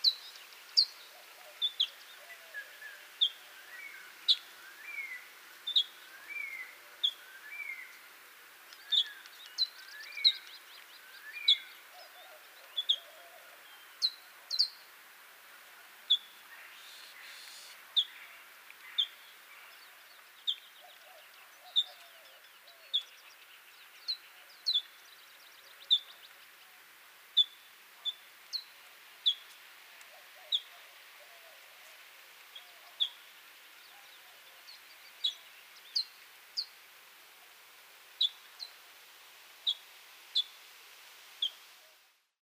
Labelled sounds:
Abert's Towhee (Melozone aberti)
- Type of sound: call